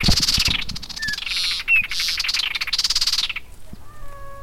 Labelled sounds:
Apolinar's Wren (Cistothorus apolinari)
- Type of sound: song
- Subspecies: apolinari
- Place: Vereda Suse, Aquitania, Lago de Tota (5.495, -72.948) - Aquitania, Boyacá, Colombia
- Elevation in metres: 3015
- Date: 2020-03-15 08:30